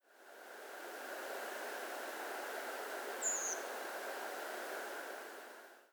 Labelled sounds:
Redwing (Turdus iliacus)
- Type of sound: flight call
- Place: Tychy Hetmańska (near Tychy), Tychy, śląskie, Poland
- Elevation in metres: 260
- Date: 2019-10-12 02:01